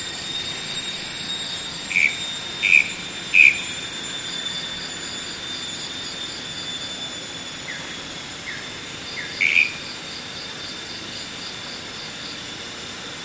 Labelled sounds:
Greater Racket-tailed Drongo (Dicrurus paradiseus)
- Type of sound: call